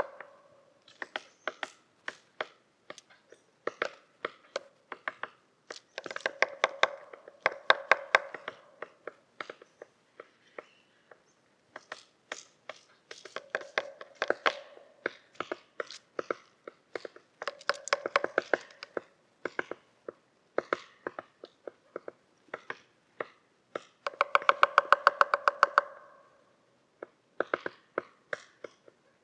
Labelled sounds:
Eurasian Three-toed Woodpecker (Picoides tridactylus)
- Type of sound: call